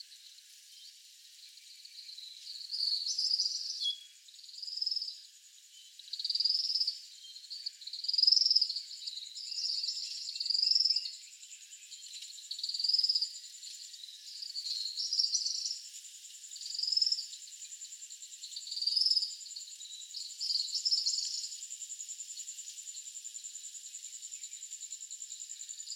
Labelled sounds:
Tropical Kingbird (Tyrannus melancholicus)
- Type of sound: vesper calling